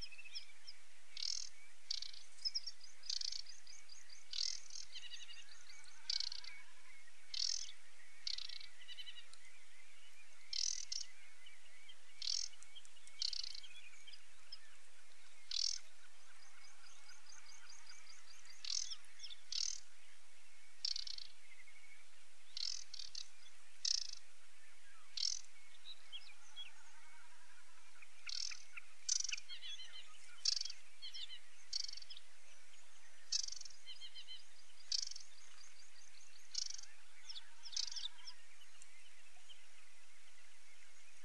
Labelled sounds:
Aquatic Warbler (Acrocephalus paludicola)
- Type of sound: song